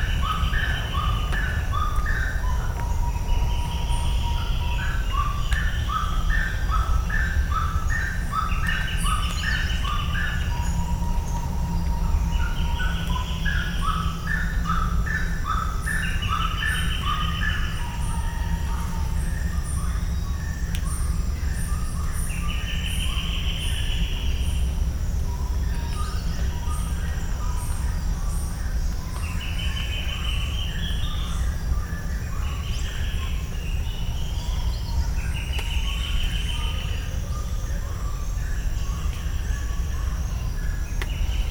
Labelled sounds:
Grey-cowled Wood Rail (Aramides cajaneus)
- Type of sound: song